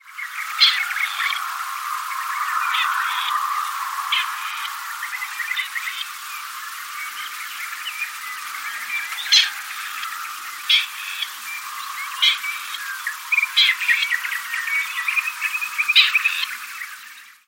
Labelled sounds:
Grey Partridge (Perdix perdix)
- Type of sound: song
- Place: Mörbylånga Municipality, Kalmar County, Sweden
- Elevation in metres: 20
- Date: 2023-05-29 22:15
- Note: high-pass -filter 1000 Hz. 6 dB noise reduction. shortened intervals